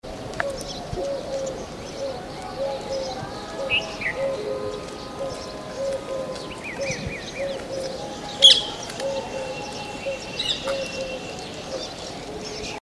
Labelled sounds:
Eurasian Collared Dove (Streptopelia decaocto)
- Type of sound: song
- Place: India Shapura House, Bani Park, Jaipur, Rajastan, India
- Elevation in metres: 200
- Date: 2011-03-09